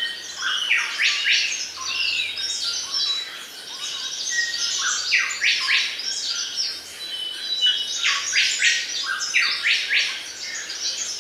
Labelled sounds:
Hooded Whistler (Pachycephala implicata)
- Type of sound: song